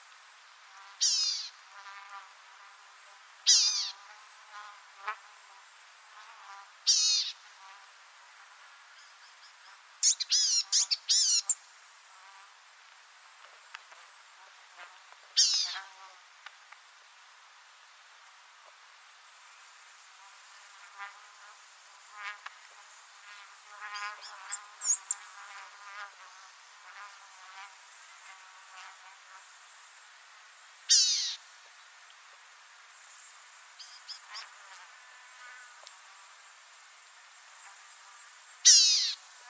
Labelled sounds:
Blue-grey Gnatcatcher (Polioptila caerulea)